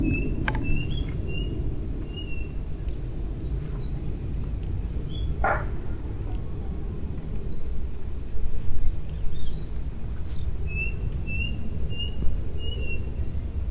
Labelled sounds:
Striped Cuckoo (Tapera naevia)
- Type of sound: song
- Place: Anapoima, Cundinamarca, Colombia
- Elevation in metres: 700
- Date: 2018-06-10 17:45